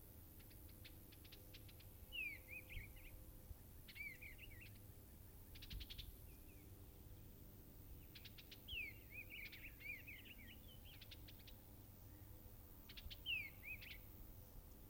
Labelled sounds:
Eastern Bluebird (Sialia sialis)
- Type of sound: song
- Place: Coyle, Payne County, Oklahoma, United States
- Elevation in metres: 320
- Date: 2016-07-14 19:00
- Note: Vocalizations recorded after conducting novel object trial at male's nestbox